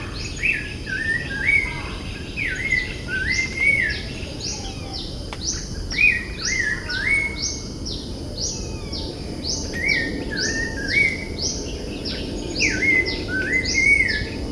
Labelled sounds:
Abbott's Babbler (Malacocincla abbotti)
- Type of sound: song
- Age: adult
- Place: Pulau Ubin, Singapore
- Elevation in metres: 0
- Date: 2021-06-26 08:30